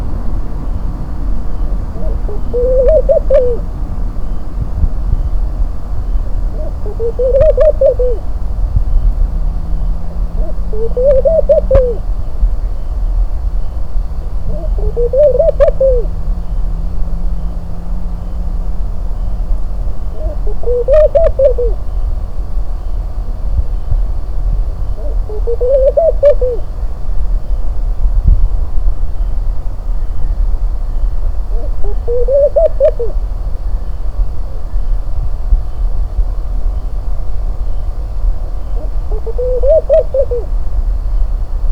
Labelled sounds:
Laughing Dove (Spilopelia senegalensis)
- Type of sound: call
- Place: Berg-en-Dal rest camp. Kruger National Park, Ehlanzeni District Municipality, Mpumalanga, South Africa
- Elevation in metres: 360
- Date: 2024-03-28 08:00